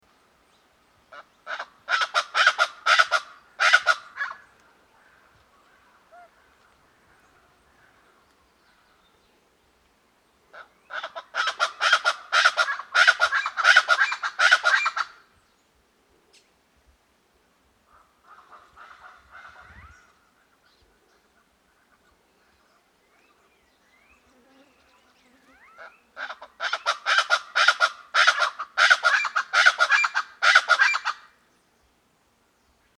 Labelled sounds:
East Brazilian Chachalaca (Ortalis araucuan)
- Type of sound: song
- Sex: female, male
- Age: adult
- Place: Linhares, Linhares, Espírito Santo, Brazil
- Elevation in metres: 60
- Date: 2020-11-30 10:30